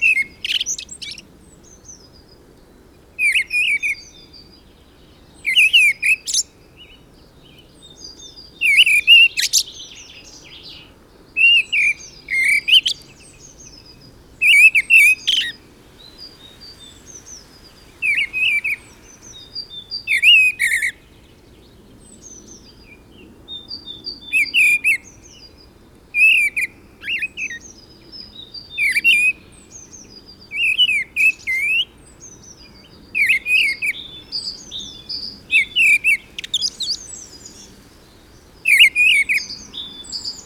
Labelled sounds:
Mistle Thrush (Turdus viscivorus)
- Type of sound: song